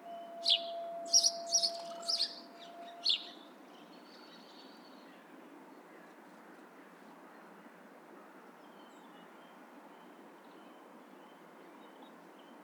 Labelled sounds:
House Sparrow (Passer domesticus)
- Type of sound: call